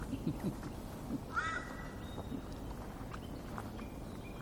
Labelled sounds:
Black-crowned Night Heron (Nycticorax nycticorax)
- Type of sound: call, flight call
- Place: Niedersachsen, Germany
- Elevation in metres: 65
- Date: 2021-06-22 21:40